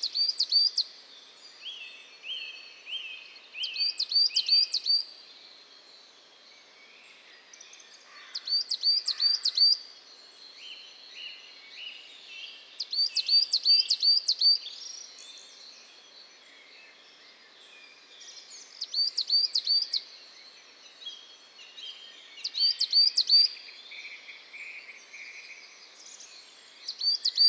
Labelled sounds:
Coal Tit (Periparus ater)